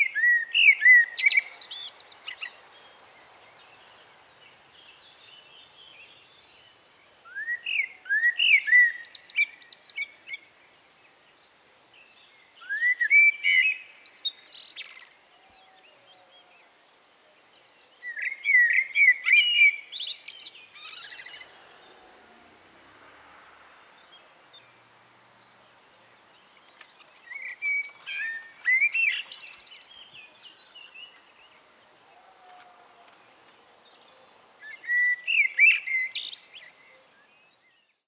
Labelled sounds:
Common Blackbird (Turdus merula)
- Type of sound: song